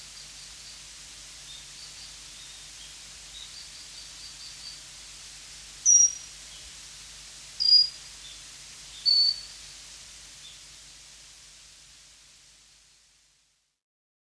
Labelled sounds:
Pygmy Cupwing (Pnoepyga pusilla)
- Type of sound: song